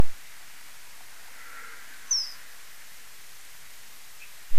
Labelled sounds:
Common Kingfisher (Alcedo atthis)
- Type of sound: flight call, nocturnal flight call
- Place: Saint-Vincent-sur-Jard, Vendée, Pays de la Loire, France
- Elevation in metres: 10
- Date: 2021-08-13 05:49
- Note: SM4 Pre-Amp: 26 dB; Gain: 16 dB; High pass filter: 1 kHz